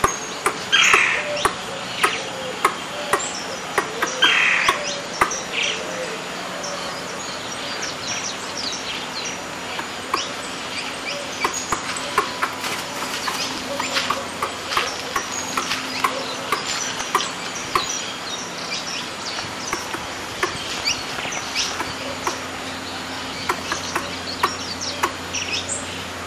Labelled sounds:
Amazonian Motmot (Momotus momota)
- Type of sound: alarm call